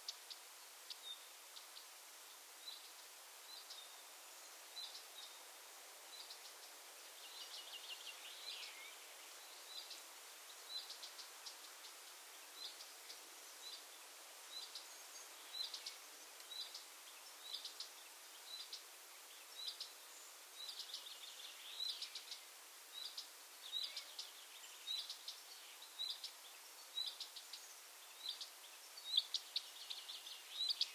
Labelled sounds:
Common Redstart (Phoenicurus phoenicurus)
- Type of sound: call